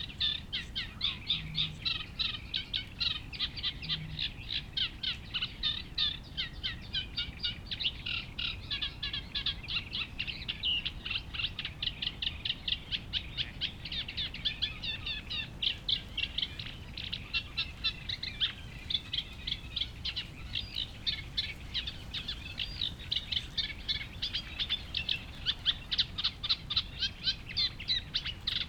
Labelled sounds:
Eurasian Reed Warbler (Acrocephalus scirpaceus)
- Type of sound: song